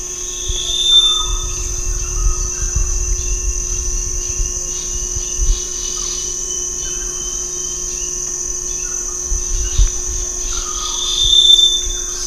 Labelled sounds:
Amboyna Cuckoo-Dove (Macropygia amboinensis)
- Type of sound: song